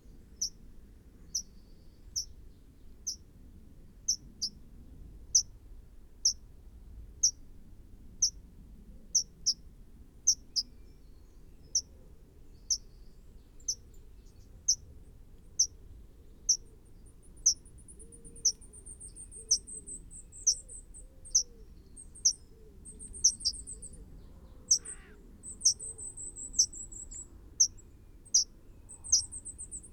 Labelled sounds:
Yellowhammer (Emberiza citrinella)
- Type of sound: call